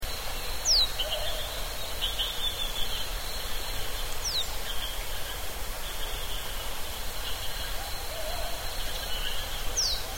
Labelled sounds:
Blue-and-white Swallow (Pygochelidon cyanoleuca)
- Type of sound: Calls in flight ('teee')
- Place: Serranía Pilón, Pilón Lajas Biosphere Reserve, Beni, Bolivia
- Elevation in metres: 350
- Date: 1996-11-19 16:30
- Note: At 700 m